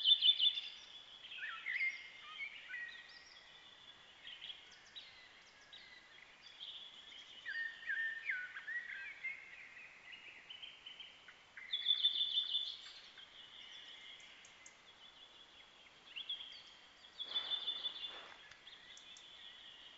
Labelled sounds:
Redwing (Turdus iliacus)
- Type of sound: song